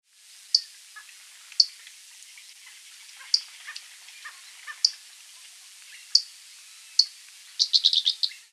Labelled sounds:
Fork-tailed Flycatcher (Tyrannus savana)
- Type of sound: call
- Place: Saladillo, Buenos Aires, Argentina